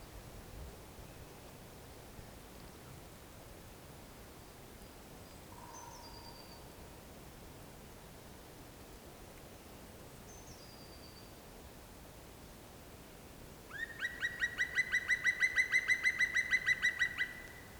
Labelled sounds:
Black Woodpecker (Dryocopus martius)
- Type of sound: song